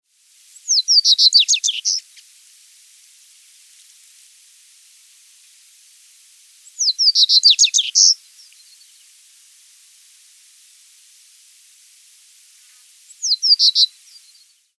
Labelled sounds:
Double-collared Seedeater (Sporophila caerulescens)
- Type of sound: song
- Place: Arroyo Saladillo, 25 de Mayo, Buenos Aires, Argentina
- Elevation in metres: 25
- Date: 2006-02-15